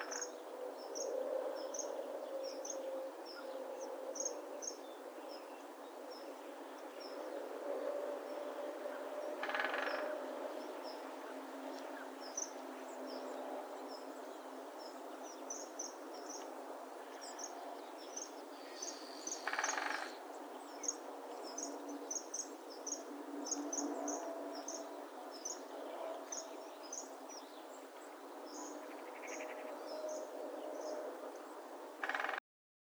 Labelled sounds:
Common Kingfisher (Alcedo atthis)